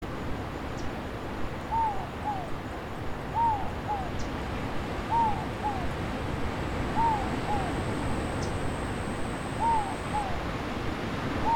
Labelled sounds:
Inca Dove (Columbina inca)
- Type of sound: song
- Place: Santa Rosa NP, Guanacaste, Costa Rica
- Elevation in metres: 130
- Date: 2017-01-21 06:30